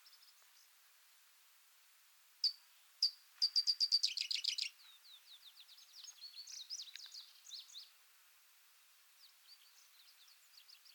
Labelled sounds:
California Towhee (Melozone crissalis)
- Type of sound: song